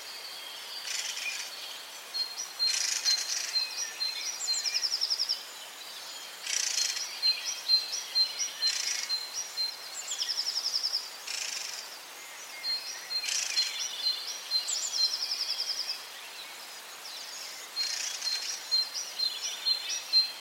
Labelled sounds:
Mistle Thrush (Turdus viscivorus)
- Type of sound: alarm call